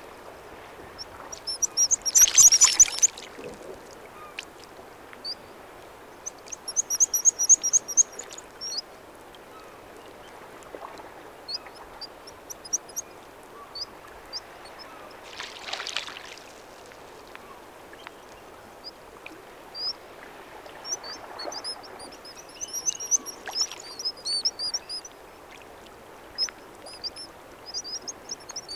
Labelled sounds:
Black Guillemot (Cepphus grylle)
- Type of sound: call